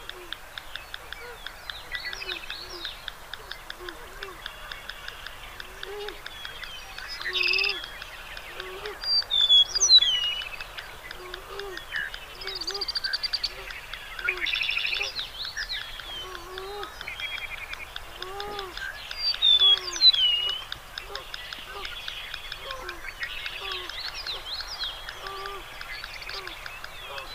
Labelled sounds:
Yellow Rail (Coturnicops noveboracensis)
- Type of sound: song